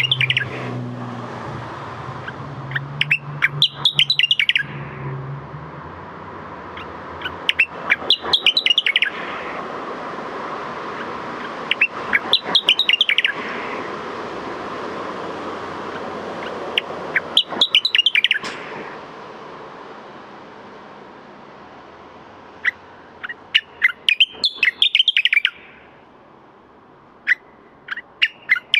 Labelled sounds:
Gray's Grasshopper Warbler (Helopsaltes fasciolatus)
- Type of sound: song